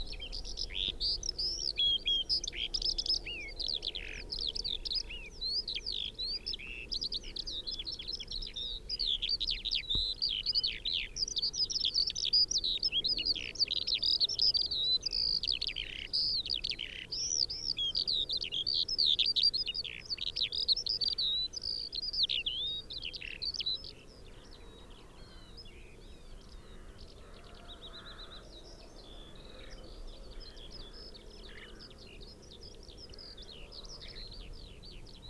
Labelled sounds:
Eurasian Skylark (Alauda arvensis)
- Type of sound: song
- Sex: male
- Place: Ryedale District (near West Lutton), North Yorkshire, England, United Kingdom
- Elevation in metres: 120
- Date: 2014-07-07 06:12